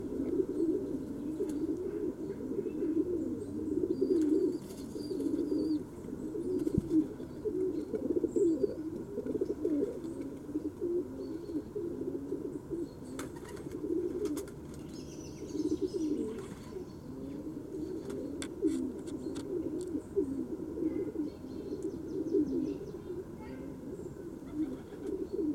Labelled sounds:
Rock Dove (Columba livia)
- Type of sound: call, song
- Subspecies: domesticus
- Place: Épernon, Eure-et-Loir, Centre-Val de Loire, France
- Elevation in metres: 130
- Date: 2021-02-13 12:30